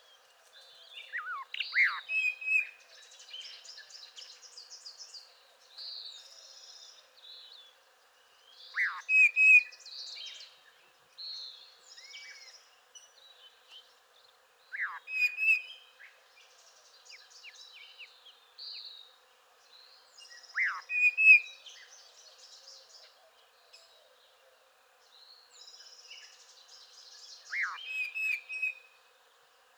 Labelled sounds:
Blue Mockingbird (Melanotis caerulescens)
- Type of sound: song
- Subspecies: caerulescens
- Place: San Pablo Etla, Oaxaca, Mexico
- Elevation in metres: 1700
- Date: 2021-04-18 08:30